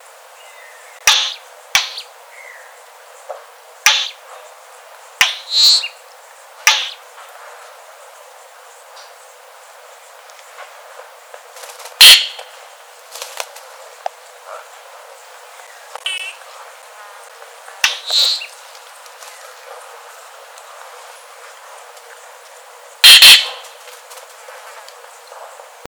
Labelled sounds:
Inca Jay (Cyanocorax yncas)
- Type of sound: call